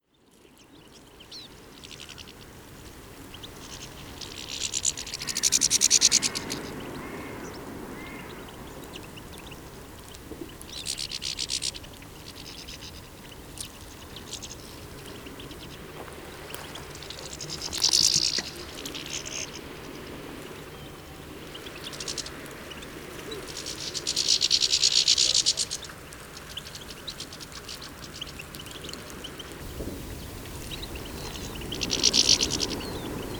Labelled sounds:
European Goldfinch (Carduelis carduelis)
- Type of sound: call
- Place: Lido di Venezia, Veneto, Italy
- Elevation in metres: 0
- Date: 2017-12-30 15:00